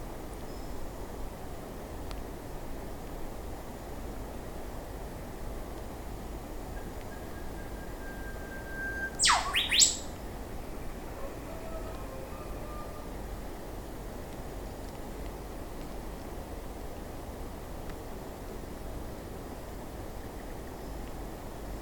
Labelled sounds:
Eastern Whipbird (Psophodes olivaceus)